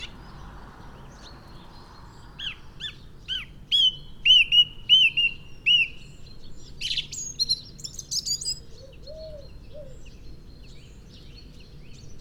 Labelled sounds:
Song Thrush (Turdus philomelos)
- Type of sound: song
- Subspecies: clarkei
- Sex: male
- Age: adult
- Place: Ryedale District (near Helperthorpe), North Yorkshire, England, United Kingdom
- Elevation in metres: 80
- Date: 2021-02-19 06:50